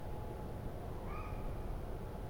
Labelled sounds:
Tawny Owl (Strix aluco)
- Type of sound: call
- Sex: female
- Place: Bodegraven, Bodegraven-Reeuwijk, Zuid-Holland, Netherlands
- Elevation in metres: 0
- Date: 2021-03-20 4:12
- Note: female tawny owl, i guess?